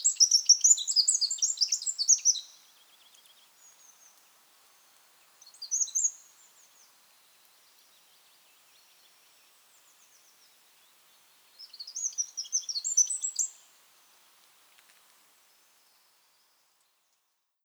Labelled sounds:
Eurasian Wren (Troglodytes troglodytes)
- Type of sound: song